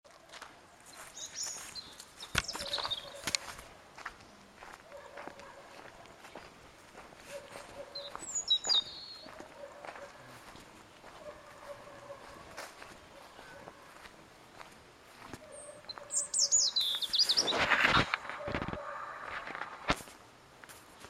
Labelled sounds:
European Robin (Erithacus rubecula)
- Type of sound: song
- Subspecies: rubecula
- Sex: male
- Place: Toky, Pidvolochys'kyi district, Ternopil's'ka oblast, Ukraine
- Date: 2020-04-29 20:35